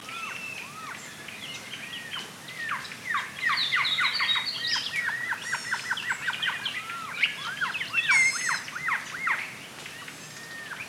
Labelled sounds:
Citreoline Trogon (Trogon citreolus)
- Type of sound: song
- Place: Playa de Oro Road, Colima, Mexico
- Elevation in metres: 0
- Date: 2002-03-28 09:00
- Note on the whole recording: ID certainty 100%. (Archiv. tape 143 side A track 43 seq. A)